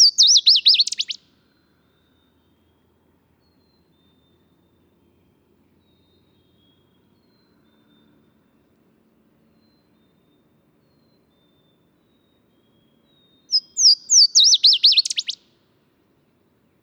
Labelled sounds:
Louisiana Waterthrush (Parkesia motacilla)
- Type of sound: song